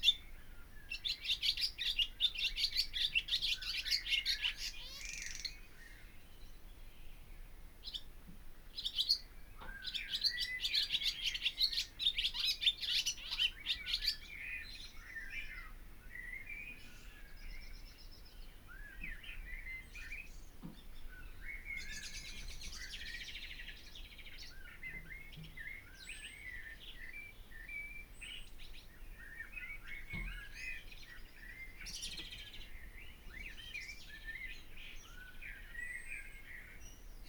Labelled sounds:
Barn Swallow (Hirundo rustica)
- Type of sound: song